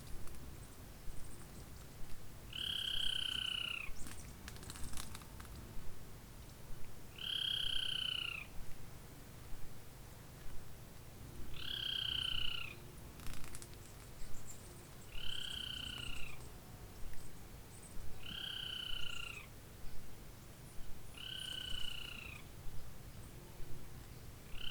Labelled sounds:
Pale-bellied Tapaculo (Scytalopus griseicollis)